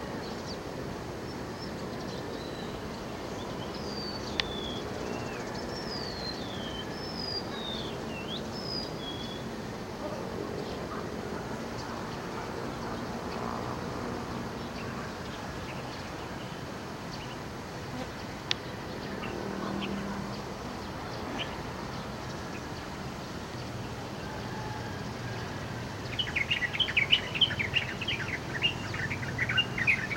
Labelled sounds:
Golden-bellied Gerygone (Gerygone sulphurea)
- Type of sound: song